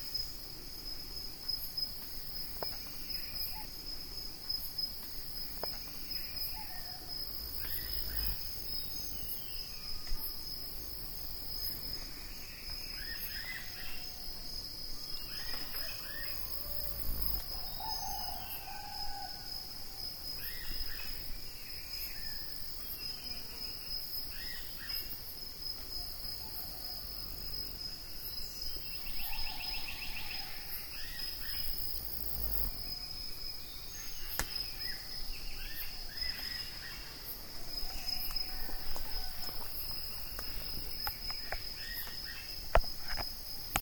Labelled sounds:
Banggai Crow (Corvus unicolor)
- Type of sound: call